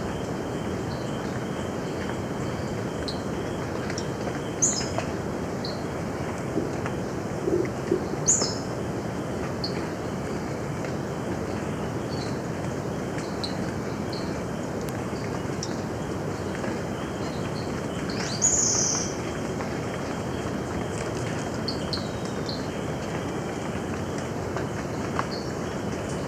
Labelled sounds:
Yellow-bellied Chat-Tyrant (Silvicultrix diadema)
- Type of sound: dawn song